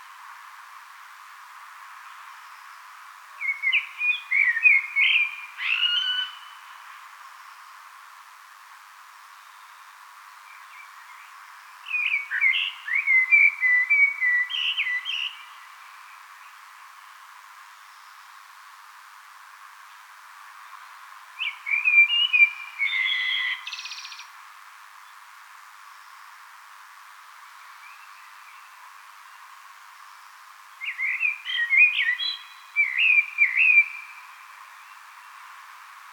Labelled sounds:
Common Blackbird (Turdus merula)
- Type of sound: song